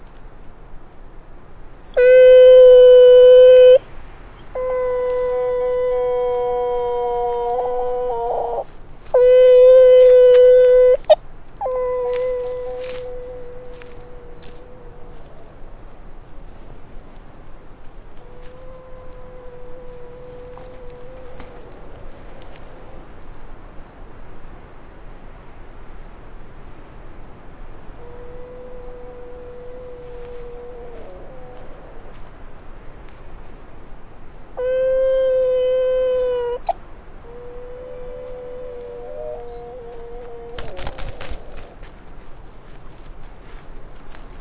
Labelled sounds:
Magenta Petrel (Pterodroma magentae)
- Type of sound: call
- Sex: male
- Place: Sweetwater Conservation Covenant, Chatham Island, New Zealand
- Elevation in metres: 240
- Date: 2015-12-14 02:30
- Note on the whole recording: Three different single males calling